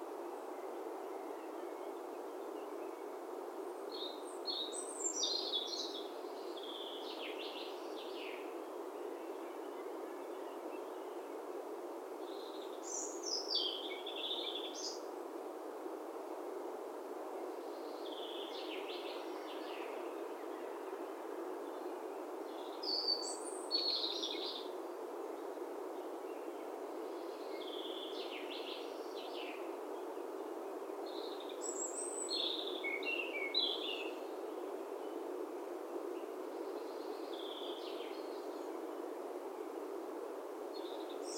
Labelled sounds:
European Robin (Erithacus rubecula)
- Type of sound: song